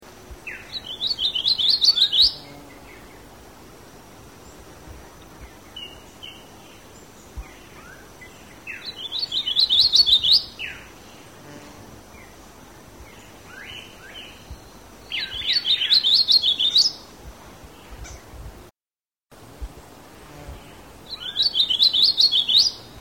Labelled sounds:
Brown-capped Vireo (Vireo leucophrys)
- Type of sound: song
- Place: Miguelito, Cochabamba, Bolivia
- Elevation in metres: 1400
- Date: 1999-08-28 11:11